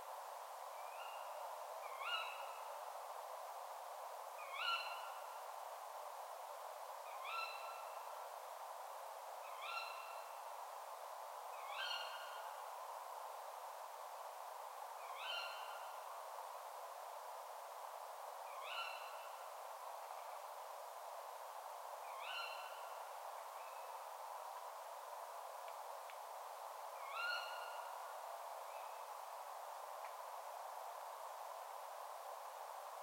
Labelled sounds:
Tawny Owl (Strix aluco)
- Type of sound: call